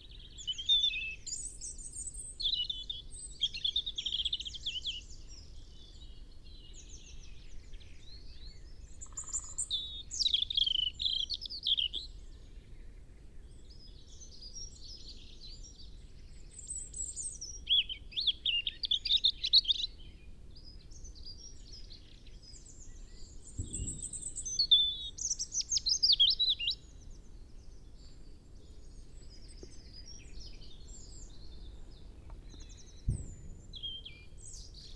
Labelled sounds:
European Robin (Erithacus rubecula)
- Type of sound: song